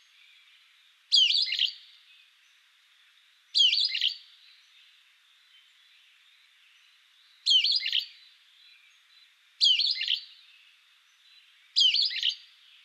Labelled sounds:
Sulphur-bellied Flycatcher (Myiodynastes luteiventris)
- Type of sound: dawn song